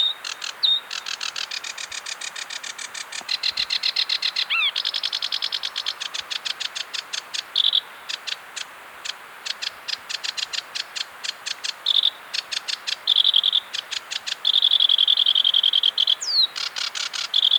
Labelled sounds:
Sedge Warbler (Acrocephalus schoenobaenus)
- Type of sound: song